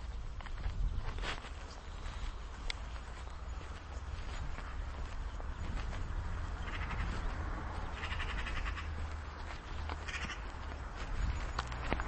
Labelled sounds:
Eurasian Magpie (Pica pica)
- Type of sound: call
- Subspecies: pica
- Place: Gmina Kęty (near Kęty), Powiat oświęcimski, Małopolskie, Poland
- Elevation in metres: 280
- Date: 2022-03-07 11:55